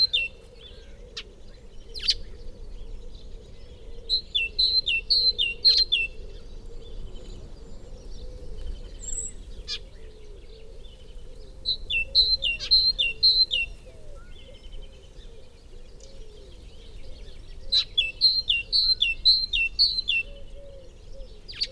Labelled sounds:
Great Tit (Parus major)
- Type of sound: call